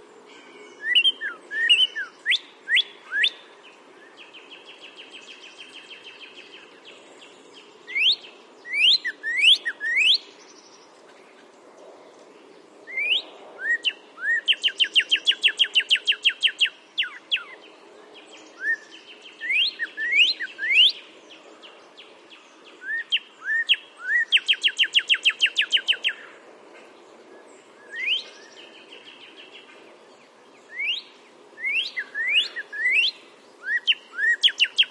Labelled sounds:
Northern Cardinal (Cardinalis cardinalis)
- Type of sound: song